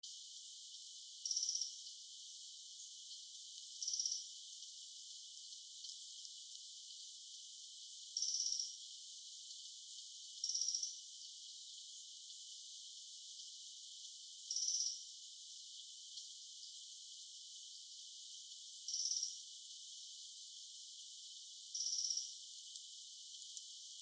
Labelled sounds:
Red-breasted Flycatcher (Ficedula parva)
- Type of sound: call
- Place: Abchasia, Pizunda, Georgia
- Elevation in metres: 80
- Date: 2014-08-20 15:30